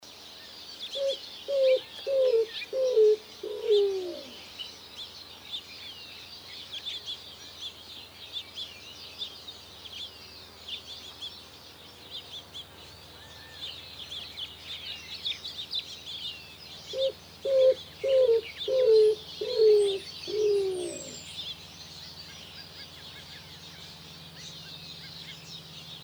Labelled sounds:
Greater Roadrunner (Geococcyx californianus)
- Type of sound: song
- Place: Portal, Arizona, United States
- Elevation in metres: 1400
- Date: 2009-05-28 08:38